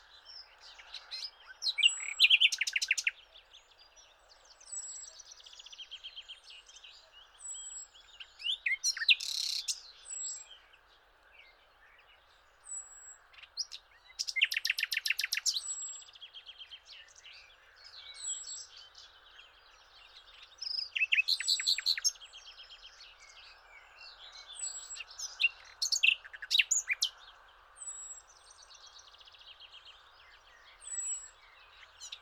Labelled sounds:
Common Nightingale (Luscinia megarhynchos)
- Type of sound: imitation, song
- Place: Petit-Mars, Loire-Atlantique, Pays de la Loire, France
- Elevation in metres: 10
- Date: 2022-04-30 07:33
- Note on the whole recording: wildtronics mono amplified TAScam Dr05 mimicry of Turdus merula